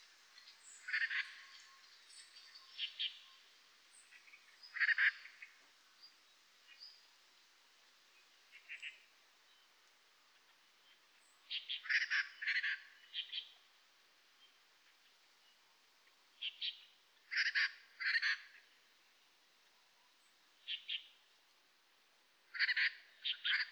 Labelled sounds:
Grey Treepie (Dendrocitta formosae)
- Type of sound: call